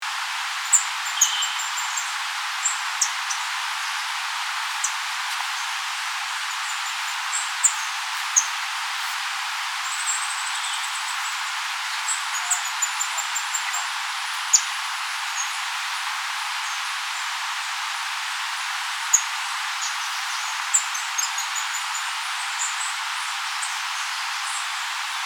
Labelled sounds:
Rufous-crested Tanager (Creurgops verticalis)
- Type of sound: call
- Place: Guacamayos Ridge, Napo, Ecuador
- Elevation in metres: 2000
- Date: 2008-01-11 09:45
- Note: two different call types from a bird excited by Pygmy-Owl playback